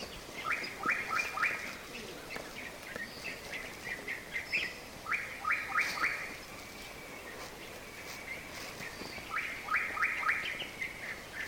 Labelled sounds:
Doherty's Bushshrike (Telophorus dohertyi)
- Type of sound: call
- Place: Ruhija, Bwindi Impenetrable Forest, Kisoro, Western Region, Uganda
- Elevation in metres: 2400
- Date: 2018-05-25 08:00